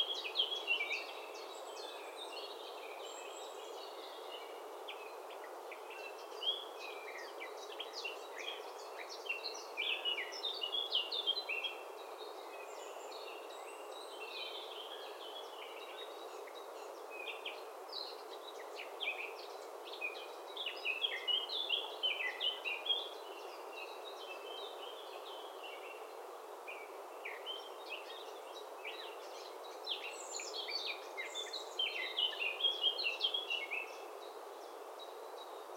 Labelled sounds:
Eurasian Blackcap (Sylvia atricapilla)
- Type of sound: song